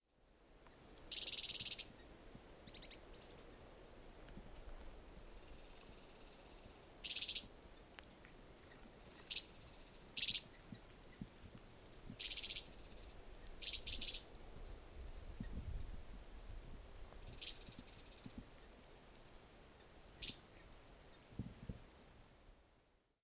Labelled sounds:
Huet's Fulvetta (Alcippe hueti)
- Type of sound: call
- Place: Emei Feng summit, China
- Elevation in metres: 1500
- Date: 2017-12-22 10:30